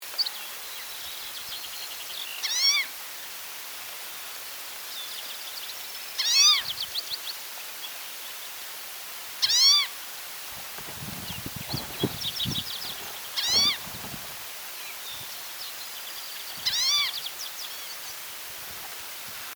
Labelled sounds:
Green-tailed Towhee (Pipilo chlorurus)
- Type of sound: call
- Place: Coleville, Mono County, California, United States
- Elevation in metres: 2500
- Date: 2018-06-20 06:30
- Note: About 30ft away in sagebrush/montane shrubland